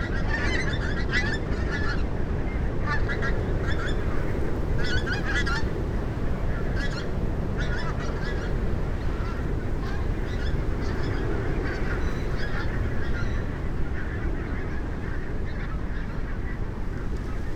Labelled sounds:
Barnacle Goose (Branta leucopsis)